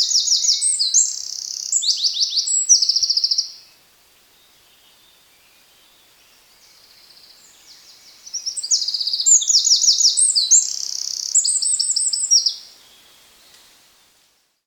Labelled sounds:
Eurasian Wren (Troglodytes troglodytes)
- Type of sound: song